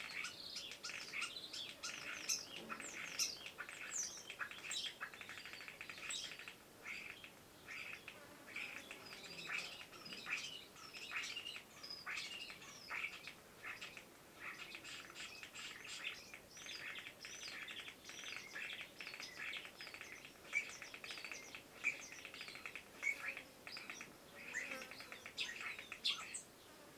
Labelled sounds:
Common Starling (Sturnus vulgaris)
- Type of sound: call